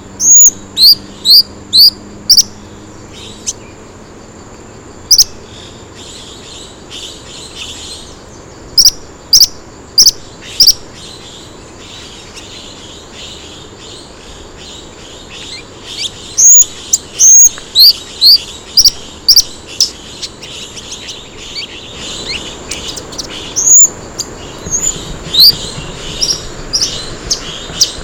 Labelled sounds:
Scaly-breasted Hummingbird (Phaeochroa cuvierii)
- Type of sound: song